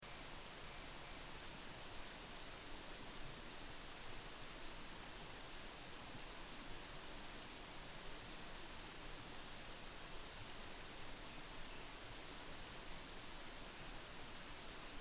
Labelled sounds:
Spectacled Prickletail (Siptornis striaticollis)
- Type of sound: call?
- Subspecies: nortoni
- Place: Santa Cecilia track, above Paquisha, Zamora-Chinchipe, Ecuador
- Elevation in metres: 1680
- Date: 2011-08-08 12:10
- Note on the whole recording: Response to playback of XC85966. In this cut one of the pair (the male?) flew in and perched on the mostly constructed nest and gave these calls (or song?), while the other of the pair was working on the nest